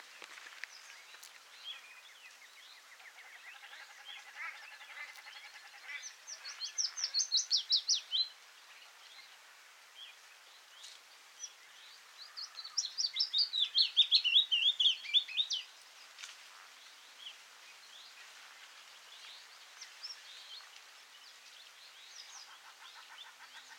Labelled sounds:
Willow Warbler (Phylloscopus trochilus)
- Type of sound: song
- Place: Réserve Ornithologique Du Teich (near Le Teich), Gironde, Nouvelle-Aquitaine, France
- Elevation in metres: 0
- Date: 2024-03-24 11:00